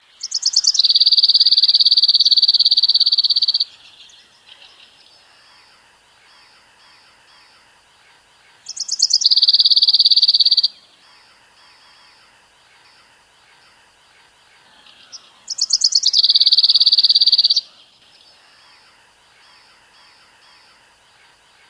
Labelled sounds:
Common Chaffinch (Fringilla coelebs)
- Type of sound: song
- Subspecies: coelebs
- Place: Lapinjärvi, Laukaa, Central Finland, Finland
- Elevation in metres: 90
- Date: 2011-04-02 07:00